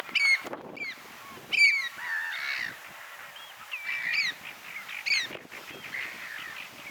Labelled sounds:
Pied Avocet (Recurvirostra avosetta)
- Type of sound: alarm call, call
- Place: Titchwell Marsh, Norfolk, United Kingdom
- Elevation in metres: 0
- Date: 2020-05-16 14:55
- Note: Comments: Two birds in the recording. Recording modifications: HPF 1000 Hz, 12 dB. Modified using Audacity. Recorded using Olympus LS-P1. Habitat (inc. vegetation and level): Freshwater lagoon in a coastal marsh. Bird wading in water. Behaviour: Bird calling in flight after being flushed. Sex (with ID cues): None. Weather and other conditions: Cloudy and windy afternoon. Comments on other birds: None